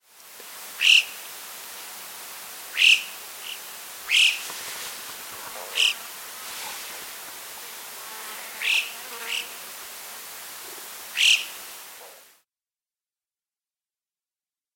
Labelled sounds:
Alpine Chough (Pyrrhocorax graculus)
- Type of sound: song
- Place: Saint Pierre de Chartreuse, France
- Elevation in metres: 1750
- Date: 2011-07-06